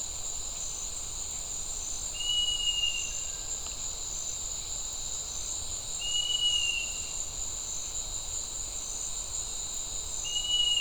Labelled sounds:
Collared Gnatwren (Microbates collaris)
- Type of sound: song